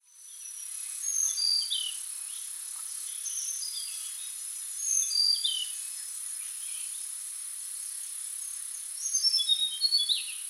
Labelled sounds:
Hill Blue Flycatcher (Cyornis whitei)
- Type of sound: song
- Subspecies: whitei
- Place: Mae Kam Pong, Mae On District, Chiang Mai, Thailand
- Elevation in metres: 1000
- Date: 2022-04-15 14:00